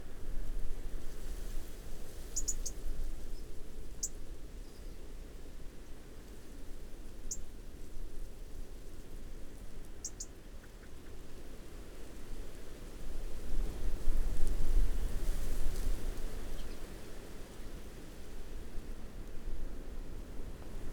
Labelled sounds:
European Robin (Erithacus rubecula)
- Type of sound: call
- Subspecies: melophilus
- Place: Ryedale District, (near West Lutton), North Yorkshire, England, United Kingdom
- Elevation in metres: 90
- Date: 2020-09-08 08:43